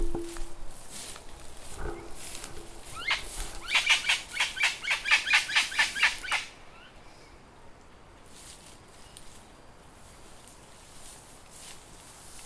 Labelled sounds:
Colombian Chachalaca (Ortalis columbiana)
- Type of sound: song
- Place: Angostura, Antioquia, Colombia
- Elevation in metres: 1900
- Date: 2016-04-08 08:00
- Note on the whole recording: An small group of aproximately 5 individuals were seen foraging at forest edge. Exaggerated posturing was observed in some individuals. the species appears to be common in the place. Recording distance was aprox 5 meters